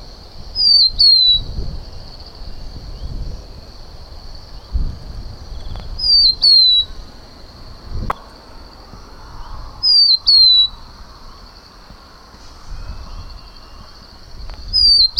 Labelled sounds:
Rufous-naped Lark (Mirafra africana)
- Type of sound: call